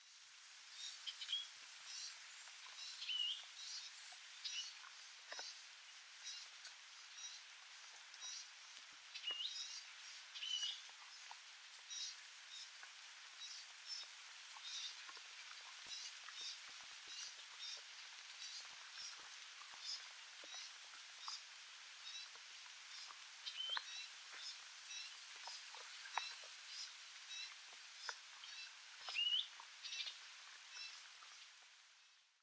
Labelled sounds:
Icterine Warbler (Hippolais icterina)
- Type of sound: begging call, call
- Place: Årnestangen, Rælingen, Akershus, Norway
- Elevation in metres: 100
- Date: 2016-08-12 18:30
- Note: Family, prob. 2 ad. and min. 2 juvs. begging. Recorded in the rain, hence poor quality